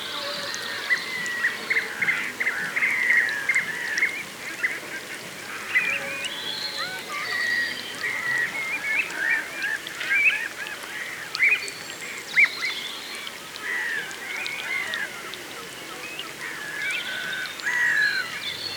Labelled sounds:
Common Ringed Plover (Charadrius hiaticula)
- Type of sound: call, flight call, short calls
- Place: Dragey-Ronthon, Manche, Normandy, France
- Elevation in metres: 10
- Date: 2019-08-24 22:00